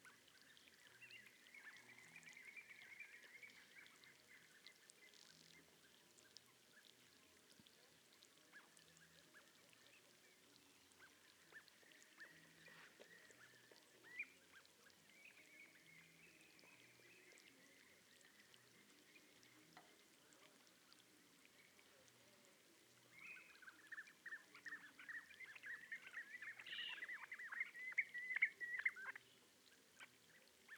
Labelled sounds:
Common Ringed Plover (Charadrius hiaticula)